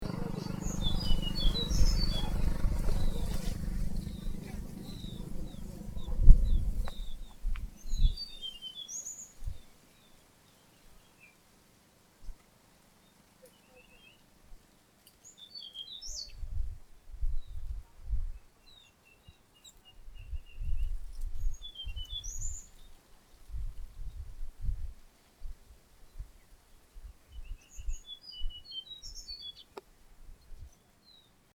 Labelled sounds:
Tickell's Blue Flycatcher (Cyornis tickelliae)
- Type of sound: song
- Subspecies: tickelliae
- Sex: male
- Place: Sinhgad Payatha (near Aatekar Vasti), Pune, Maharashtra, India
- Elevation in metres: 700
- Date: 2014-07-11 09:45